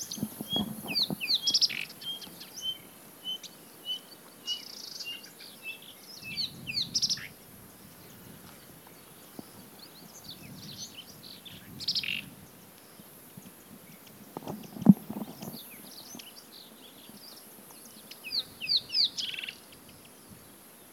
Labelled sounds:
Rattling Cisticola (Cisticola chiniana)
- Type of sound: call